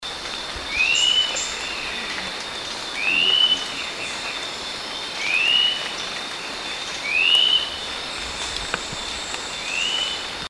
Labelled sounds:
Slaty-backed Nightingale-Thrush (Catharus fuscater)
- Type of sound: call
- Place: Las Heliconias Lodge, Volcan Tenorio, Alajuela, Costa Rica
- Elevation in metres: 550
- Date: 2014-01-12 07:00